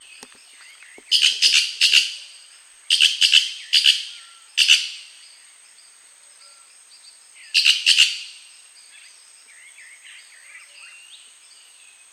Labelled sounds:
Short-tailed Parrot (Graydidascalus brachyurus)
- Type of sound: call
- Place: Matoury, La Levée, French Guiana
- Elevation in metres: 10
- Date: 2017-11-18 17:00